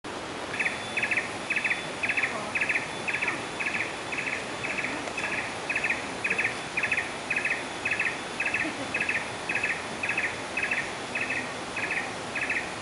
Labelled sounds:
Yellow-eared Barbet (Psilopogon australis)
- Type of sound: song
- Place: Limbangan, Kabupaten Kendal, Jawa Tengah, Indonesia
- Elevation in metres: 750
- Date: 2006-07-03 09:00